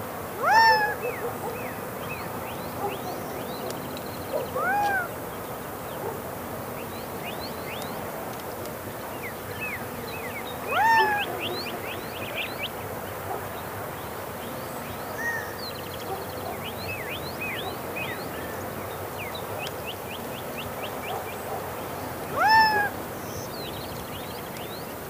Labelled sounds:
Gambel's Quail (Callipepla gambelii)
- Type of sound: call